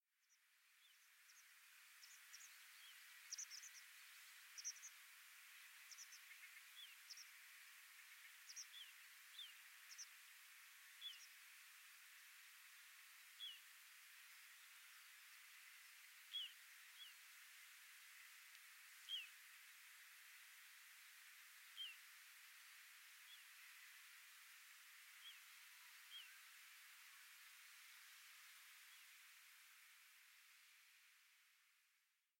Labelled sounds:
Little Ringed Plover (Charadrius dubius)
- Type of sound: flight call
- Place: Westervoort, Westervoort, Gelderland, Netherlands
- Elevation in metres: 20
- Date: 2021-03-31 10:30